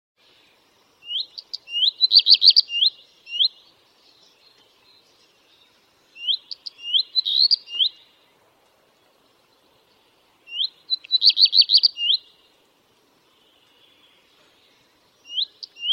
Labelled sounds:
Common Redstart (Phoenicurus phoenicurus)
- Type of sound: Song
- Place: Västra Tunhem, Trollhättan Västergötland, Sweden
- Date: 2012-06-08 04:34
- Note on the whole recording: Hybrid Common Redstart X Black Redstart. Same as XC 103396